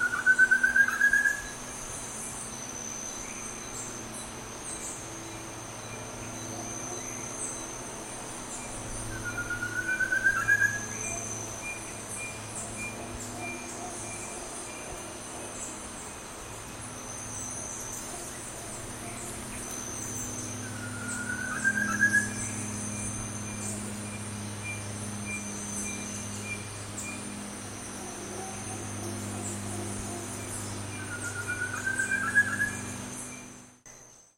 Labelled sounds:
Thicket Antpitta (Hylopezus dives)